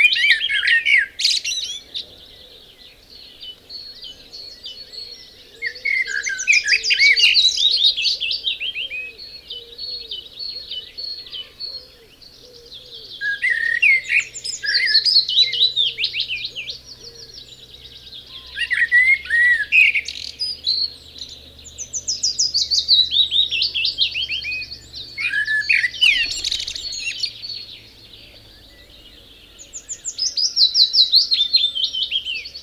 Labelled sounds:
Willow Warbler (Phylloscopus trochilus)
- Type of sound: song